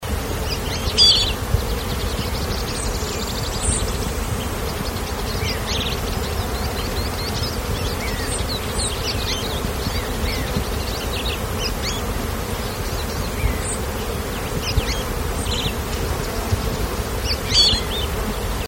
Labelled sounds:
Andean Slaty Thrush (Turdus nigriceps)
- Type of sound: call
- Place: Catamarca: Chamorro, Argentina
- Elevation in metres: 1650
- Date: 2022-11-28 08:13
- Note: I. Areta id